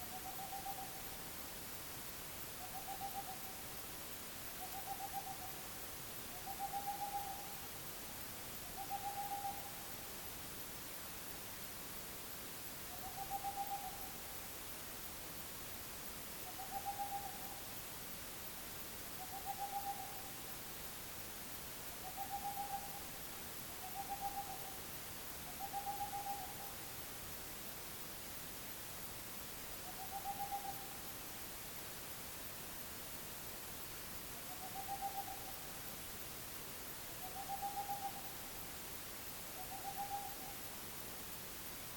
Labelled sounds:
Boreal Owl (Aegolius funereus)